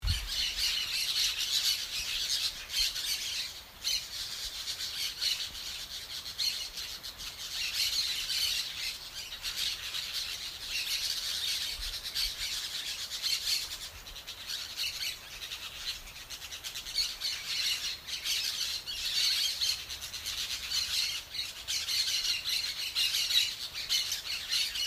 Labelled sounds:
Orange-chinned Parakeet (Brotogeris jugularis)
- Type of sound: call
- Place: Arenal Observatory Lodge, Fortuna, Costa Rica
- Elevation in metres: 750
- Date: 2016-07-25 16:30
- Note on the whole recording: Large flock of about 80-100 birds flying back and forth between large rainbow eucalyptus and a small fruit tree upon which they were feeding